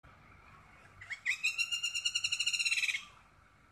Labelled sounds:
Black-rumped Flameback (Dinopium benghalense)
- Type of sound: song
- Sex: male
- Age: adult
- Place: Thrikaripur, Kannur, Kerala, India
- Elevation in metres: 10
- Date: 2020-04-28 08:00